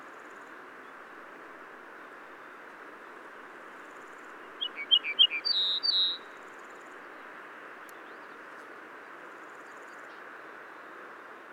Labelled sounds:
Ortolan Bunting (Emberiza hortulana)
- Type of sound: song